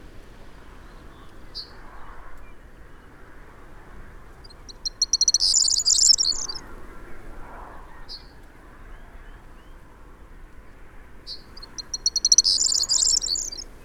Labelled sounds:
Corn Bunting (Emberiza calandra)
- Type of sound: song